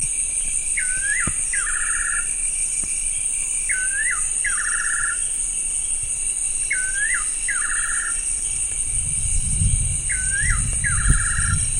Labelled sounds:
Black-shouldered Nightjar (Caprimulgus nigriscapularis)
- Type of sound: song
- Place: Dangme West, Greater Accra Region, Ghana
- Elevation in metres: 70
- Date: 2016-11-21 18:30